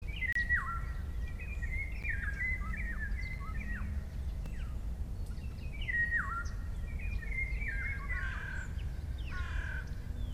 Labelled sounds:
Eurasian Golden Oriole (Oriolus oriolus)
- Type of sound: call, song
- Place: Müggelspree-Löcknitzer Wald- und Seengebiet (near Spreenhagen), Brandenburg, Germany
- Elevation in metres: 40
- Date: 2014-07-20 07:01